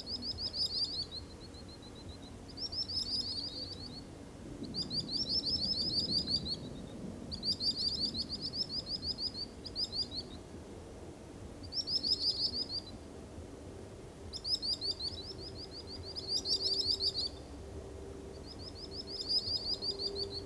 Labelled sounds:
Common Sandpiper (Actitis hypoleucos)
- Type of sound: call